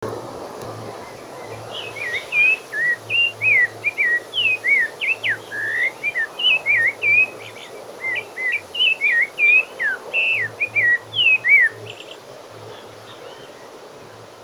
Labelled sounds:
Rufous-bellied Thrush (Turdus rufiventris)
- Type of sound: song
- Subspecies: rufiventris
- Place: Pelotas, Pelotas, Rio Grande do Sul, Brazil
- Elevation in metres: 10
- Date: 2015-10-28 18:15